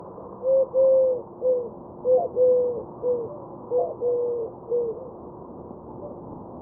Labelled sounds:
Eurasian Collared Dove (Streptopelia decaocto)
- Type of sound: song
- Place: Hereford, Cochise County, Arizona, United States
- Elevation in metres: 1500
- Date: 2020-01-24 16:30